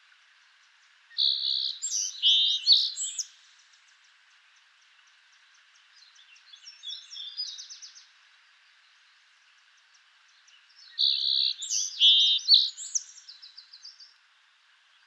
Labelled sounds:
Song Sparrow (Melospiza melodia)
- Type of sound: song